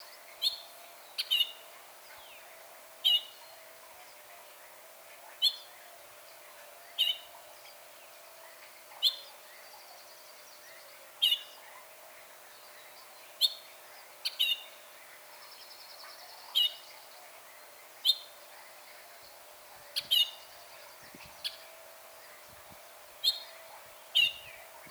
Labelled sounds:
Hooded Oriole (Icterus cucullatus)
- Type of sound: call
- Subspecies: nelsoni
- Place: Finisterra, Pima County, Arizona, United States
- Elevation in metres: 950
- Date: 2024-04-08 08:00